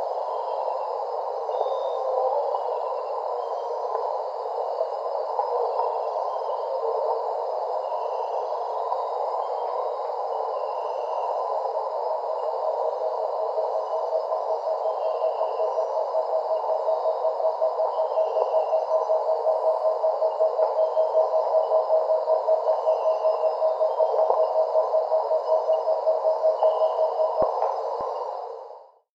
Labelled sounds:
Tawny-bellied Screech Owl (Megascops watsonii)